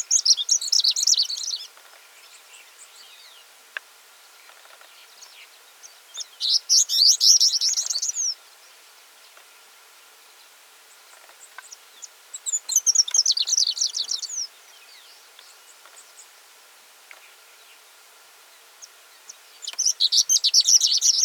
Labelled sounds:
Foxy Lark (Calendulauda alopex)
- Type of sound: song